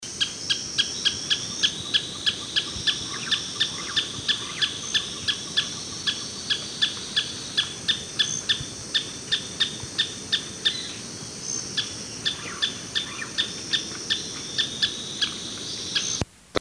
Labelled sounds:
Grey-capped Flycatcher (Myiozetetes granadensis)
- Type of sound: call, calls
- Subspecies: obscurior
- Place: Napo: 1 km S Puerto Napo, Ecuador
- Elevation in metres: 443
- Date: 1990-12-15